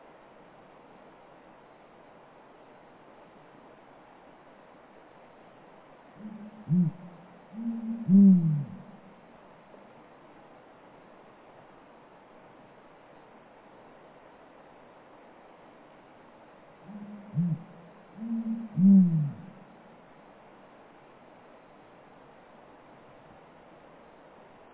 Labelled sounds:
Blakiston's Fish Owl (Bubo blakistoni)
- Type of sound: duet